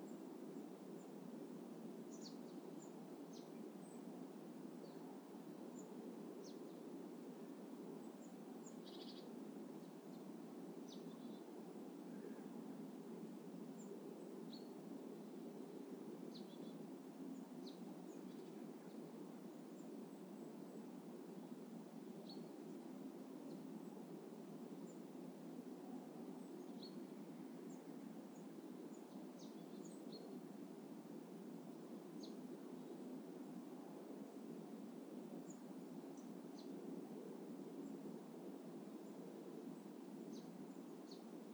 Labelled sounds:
Marsh Tit (Poecile palustris)
- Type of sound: call